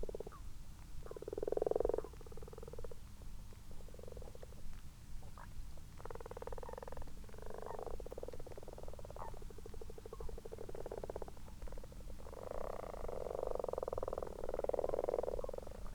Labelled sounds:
Common Frog (Rana temporaria)
- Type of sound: advertisement call